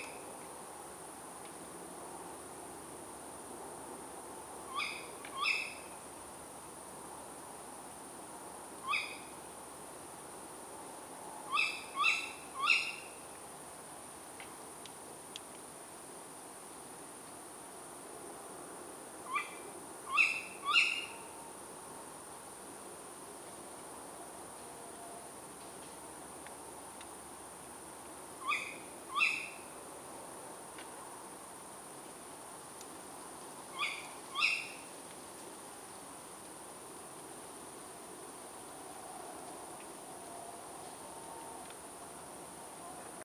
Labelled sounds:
Tawny Owl (Strix aluco)
- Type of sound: call